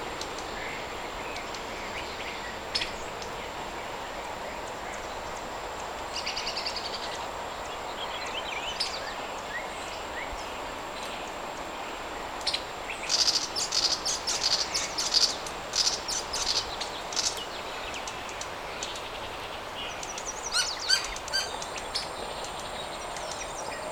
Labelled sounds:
Green Kingfisher (Chloroceryle americana)